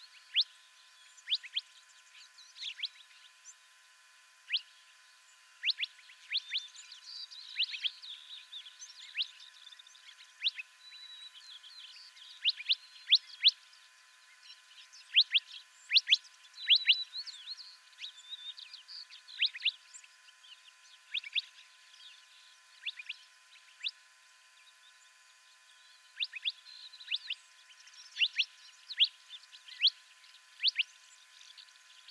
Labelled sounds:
Curve-billed Thrasher (Toxostoma curvirostre)
- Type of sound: call